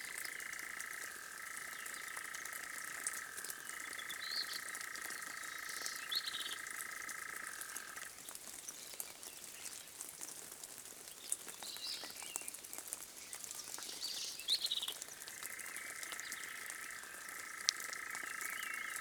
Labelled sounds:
European Nightjar (Caprimulgus europaeus)
- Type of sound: song